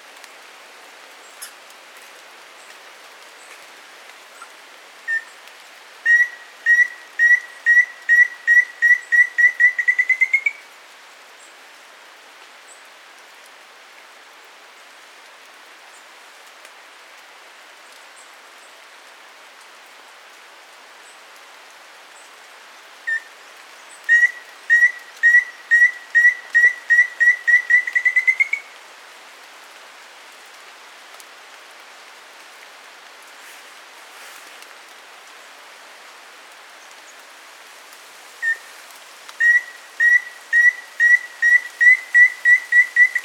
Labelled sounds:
Chestnut-naped Antpitta (Grallaria nuchalis)
- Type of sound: song